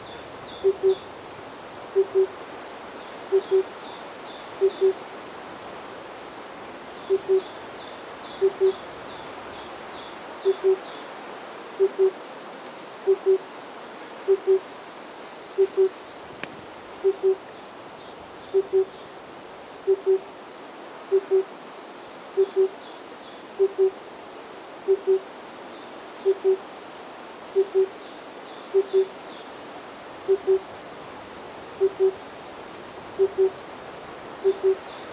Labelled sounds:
Oriental Cuckoo (Cuculus optatus)
- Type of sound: song